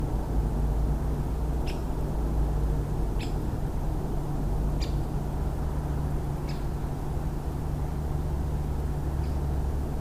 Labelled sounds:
Great Spotted Woodpecker (Dendrocopos major)
- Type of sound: call
- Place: Hobro, Mariagerfjord Municipality, North Denmark Region, Denmark
- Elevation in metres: 20
- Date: 2022-08-10 07:44